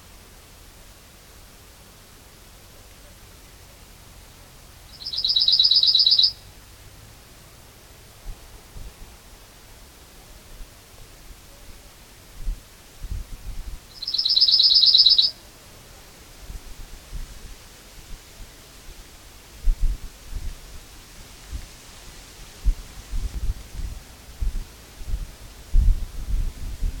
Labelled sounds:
Cirl Bunting (Emberiza cirlus)
- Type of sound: song